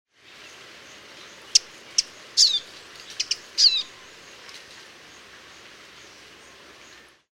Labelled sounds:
Variable Sunbird (Cinnyris venustus)
- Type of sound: call
- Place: Brufut, Kombo North, West Coast Region, Gambia
- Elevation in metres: 10
- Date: 2018-06-18 10:00